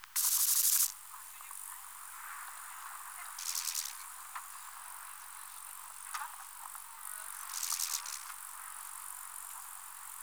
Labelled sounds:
Chorthippus biguttulus
- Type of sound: calling song
- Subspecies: euhedickei
- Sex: male
- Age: adult
- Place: Selenge Aimag, Steppe ca. 20 km nördl. Bayangol (Straßen-km 170), Mongolia
- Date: 1997-08-22 14:00
- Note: Filename: chopor09.wav; tape no.: S97/1B; Temperatur geschaetzt